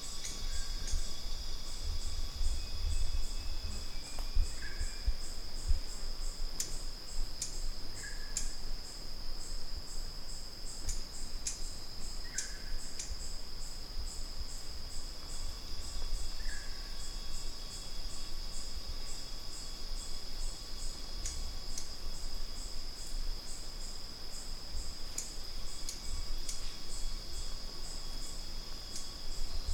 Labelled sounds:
Ashy Flowerpecker (Dicaeum vulneratum)
- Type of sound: song